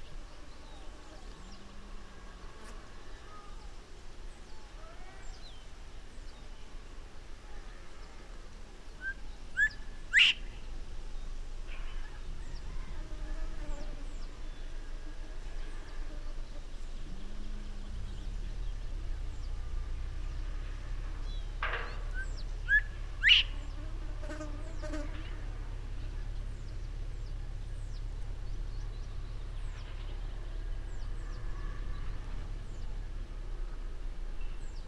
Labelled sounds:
Northern Bobwhite (Colinus virginianus)
- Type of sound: song